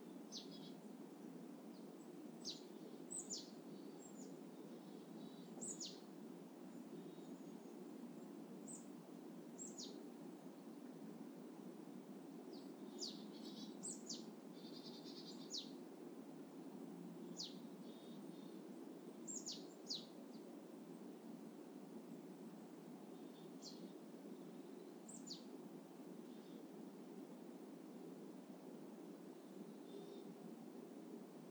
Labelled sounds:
Marsh Tit (Poecile palustris)